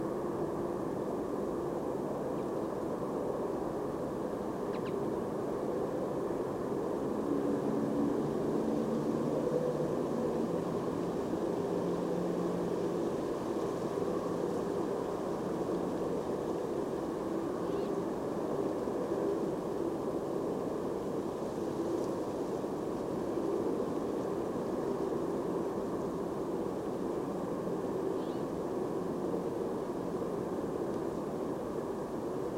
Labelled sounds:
Brambling (Fringilla montifringilla)
- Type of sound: flight call, nocturnal flight call
- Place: Chesterton, Cambridge, United Kingdom
- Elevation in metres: 10
- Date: 2018-11-09 05:15